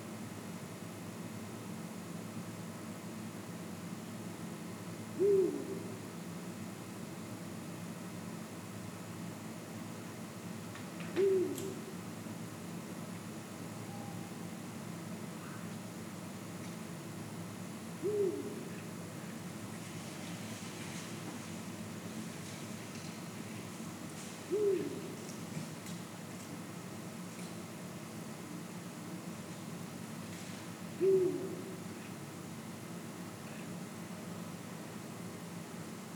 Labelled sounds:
Eurasian Eagle-Owl (Bubo bubo)
- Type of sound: song